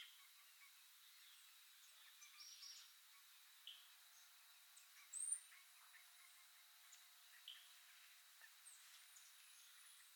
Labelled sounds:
Orange-breasted Fruiteater (Pipreola jucunda)
- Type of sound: call